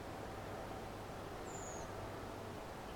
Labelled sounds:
Redwing (Turdus iliacus)
- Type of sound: nocturnal flight call
- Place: Great Britain (near London), Greater London, England, United Kingdom
- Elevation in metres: 70
- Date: 2021-02-26 00:54